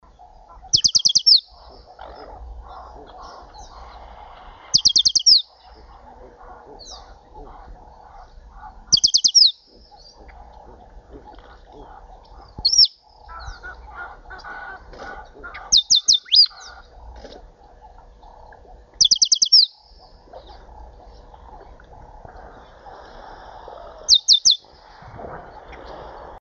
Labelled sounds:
African Pied Wagtail (Motacilla aguimp)
- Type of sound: Call
- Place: South Luangwa National Park Lodge, Zambia
- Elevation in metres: 510
- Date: 2003-08-02 06:00
- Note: Wagtail calling from back of a hippo